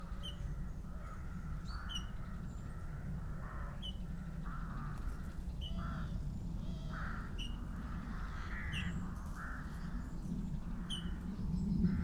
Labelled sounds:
Eurasian Bullfinch (Pyrrhula pyrrhula)
- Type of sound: call
- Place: Knockabbey, Louth, County Louth, Ireland
- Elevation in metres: 40
- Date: 2021-10-24 10:00